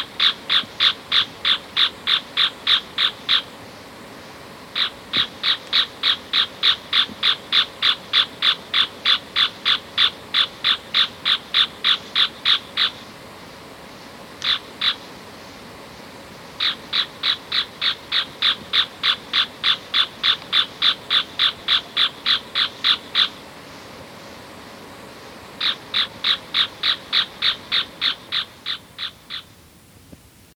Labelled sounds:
Neblina Tapaculo (Scytalopus altirostris)
- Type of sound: song?
- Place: Huánuco: Bosque Unchog, Peru
- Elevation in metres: 3500
- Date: 1983-11-17
- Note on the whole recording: Elfin forest